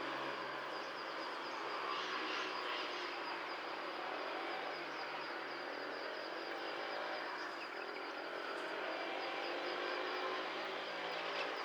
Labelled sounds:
Sind Woodpecker (Dendrocopos assimilis)
- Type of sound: drumming